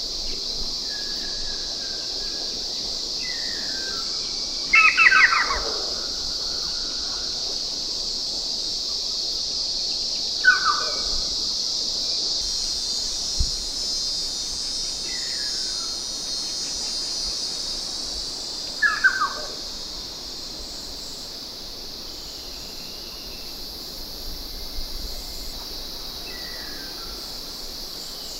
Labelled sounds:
Giant Coua (Coua gigas)
- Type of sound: song